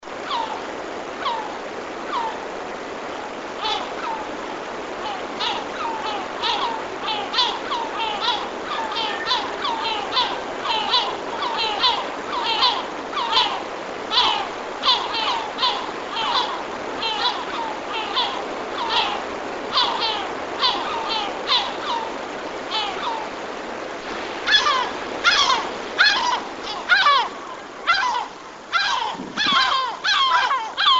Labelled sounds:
Yellow-legged Gull (Larus michahellis)
- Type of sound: call, flight call
- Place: Essaouira, Morocco
- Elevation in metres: 0
- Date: 2008-09-12